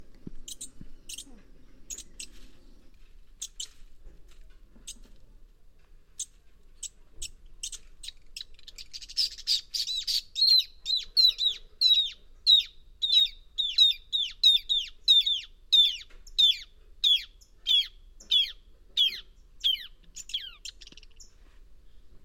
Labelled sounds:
Orange-eyed Thornbird (Phacellodomus erythrophthalmus)
- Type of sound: call, song
- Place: Itatiaia, Rio de Janeiro, Brazil
- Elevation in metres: 1500
- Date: 2018-07-07 12:30